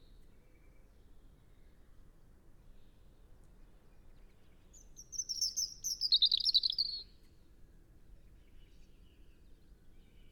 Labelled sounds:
European Robin (Erithacus rubecula)
- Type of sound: song